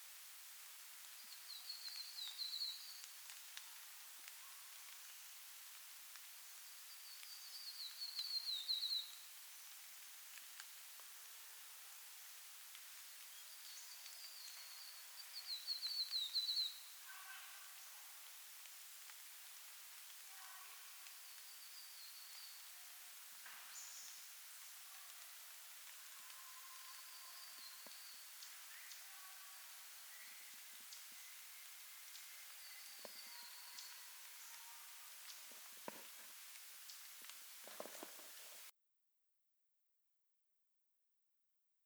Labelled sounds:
Scarlet Robin (Petroica boodang)